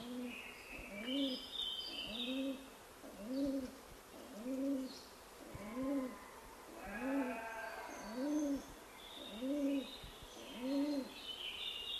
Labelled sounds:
Rock Dove (Columba livia)
- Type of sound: call
- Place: Isla de la Gomera (near Imada), Santa Cruz de Tenerife, Canarias, Spain
- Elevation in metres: 850
- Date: 2019-02-26 09:30